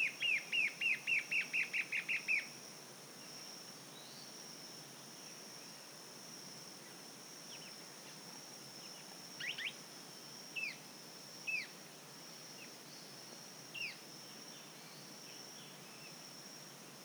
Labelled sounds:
Silvery-flanked Antwren (Myrmotherula luctuosa)